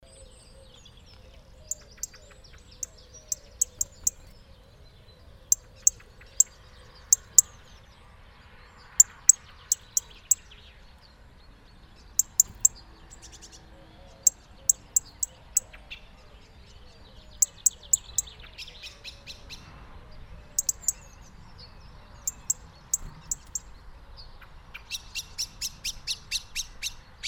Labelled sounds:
European Robin (Erithacus rubecula)
- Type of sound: call
- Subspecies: melophilus
- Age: adult
- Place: Ryedale District (near Helperthorpe), North Yorkshire, England, United Kingdom
- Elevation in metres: 80
- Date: 2020-03-07 06:50
- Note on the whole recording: Robin call ... DPA 4060s to Zoom H5 ... not filtered ... background noise ... lav mics clipped to twigs ... taken from extended recording